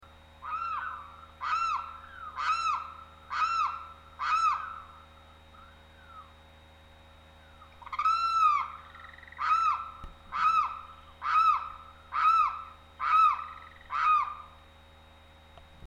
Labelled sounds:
Limpkin (Aramus guarauna)
- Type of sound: song
- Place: Reserva Natural Rincón de Santa María. Ituzaingó, Corrientes, Argentina
- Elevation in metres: 90
- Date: 2015-06-10 18:00